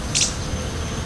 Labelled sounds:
Cetti's Warbler (Cettia cetti)
- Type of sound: alarm call, call
- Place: Santiago (near Tavira), Tavira, Faro, Portugal
- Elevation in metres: 10
- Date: 2019-07-10 11:37